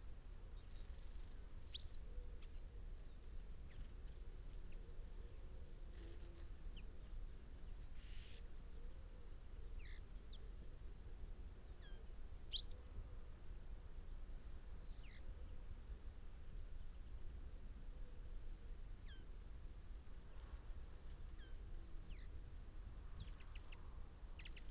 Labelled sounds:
Western Yellow Wagtail (Motacilla flava)
- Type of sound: call